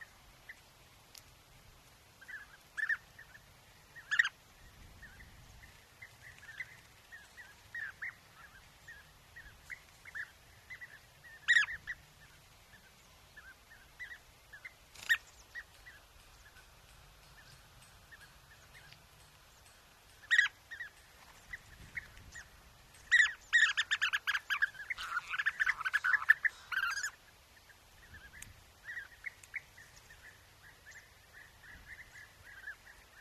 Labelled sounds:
European Bee-eater (Merops apiaster)